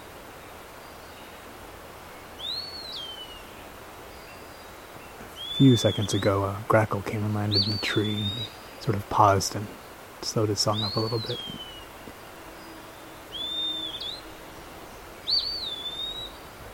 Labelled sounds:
Eastern Wood Pewee (Contopus virens)
- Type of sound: song